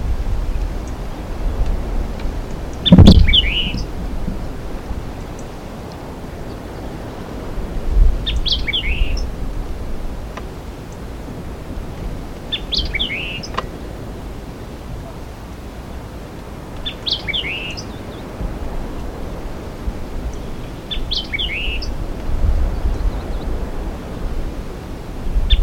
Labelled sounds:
White-eyed Vireo (Vireo griseus)
- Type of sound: song